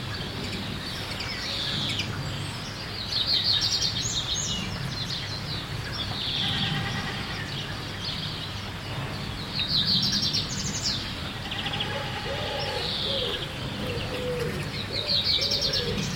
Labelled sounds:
Common Redstart (Phoenicurus phoenicurus)
- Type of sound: song